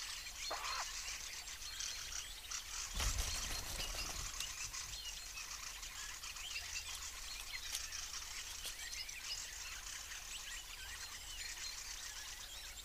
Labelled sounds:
Mistle Thrush (Turdus viscivorus)